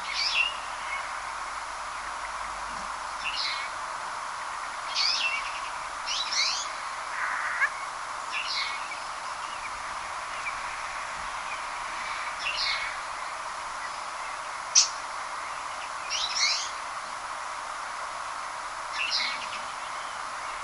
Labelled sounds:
Twite (Linaria flavirostris)